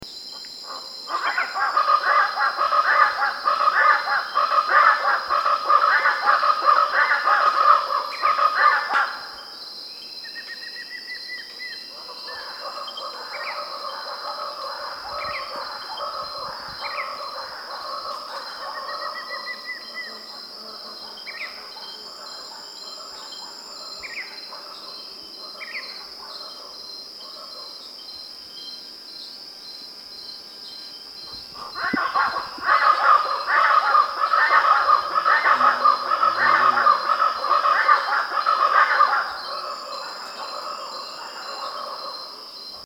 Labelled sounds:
Little Chachalaca (Ortalis motmot)
- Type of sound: call
- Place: Rio Caura south of Maripa, Bolivar, Venezuela
- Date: 2007-01-04 06:45